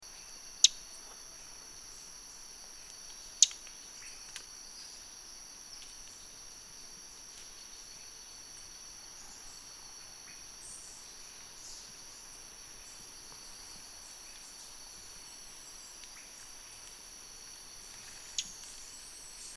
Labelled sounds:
Canada Warbler (Cardellina canadensis)
- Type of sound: call
- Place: Wildsumaco, 5km NW Guagua Sumaco, Napo, Ecuador
- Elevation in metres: 1300
- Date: 2011-01-25 12:00